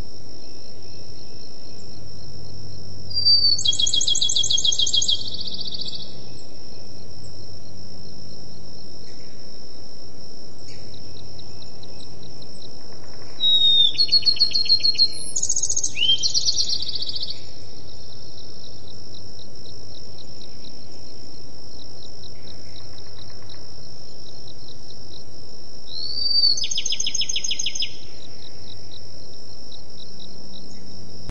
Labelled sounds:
Bachman's Sparrow (Peucaea aestivalis)
- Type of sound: song